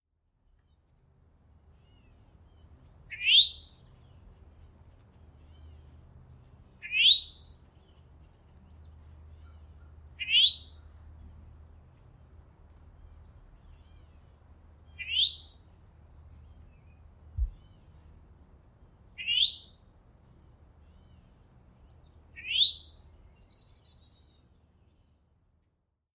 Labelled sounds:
Eastern Towhee (Pipilo erythrophthalmus)
- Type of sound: call
- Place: Skidaway Island, Chatham County, GA USA, United States
- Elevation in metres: 0
- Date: 2017-02-25 14:30
- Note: This is likely the dark-eyed (red-eyed) race